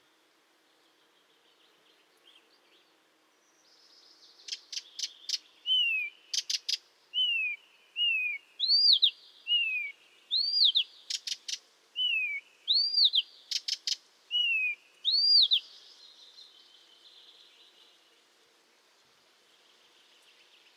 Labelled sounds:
Blyth's Reed Warbler (Acrocephalus dumetorum)
- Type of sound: song